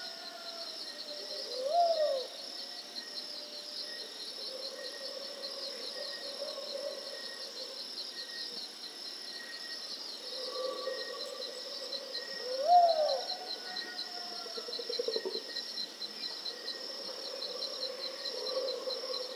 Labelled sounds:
African Wood Owl (Strix woodfordii)
- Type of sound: call